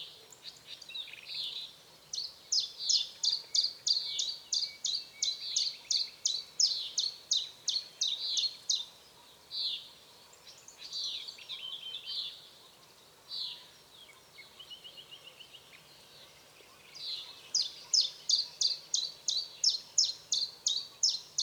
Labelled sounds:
Common Chiffchaff (Phylloscopus collybita)
- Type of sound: song